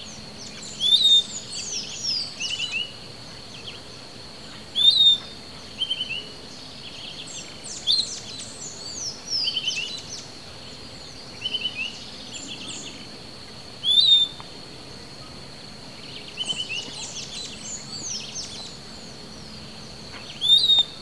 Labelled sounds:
Piratic Flycatcher (Legatus leucophaius)
- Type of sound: song